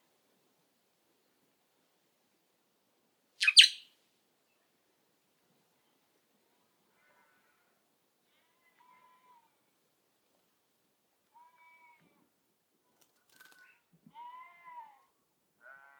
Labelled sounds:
Crescent Honeyeater (Phylidonyris pyrrhopterus)
- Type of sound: subsong